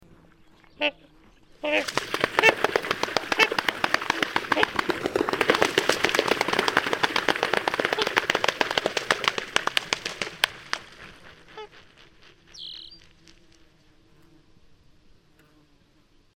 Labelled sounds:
Trumpeter Swan (Cygnus buccinator)
- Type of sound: call
- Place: Browns Lake, Beltrami Island State Forest, Lake of the Woods Co., Minnesota, United States
- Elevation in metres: 390
- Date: 2012-06-07 09:50
- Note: take off sounds from a pair of birds at fairly close range, with most of the noise being made by their feet as they ran across the top of the water. Also a few calls